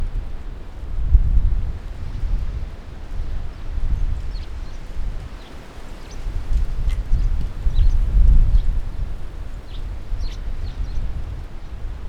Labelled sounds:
Eurasian Tree Sparrow (Passer montanus)
- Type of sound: call
- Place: Leszno, Leszno, wielkopolskie, Poland
- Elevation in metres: 110
- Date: 2022-04-17 15:25
- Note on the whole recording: A flock of about 10 tree sparrows foraging on the flowers of a blooming hawthorn. Bird not very mobile, but occasionally jumping between twigs of the plant. No edits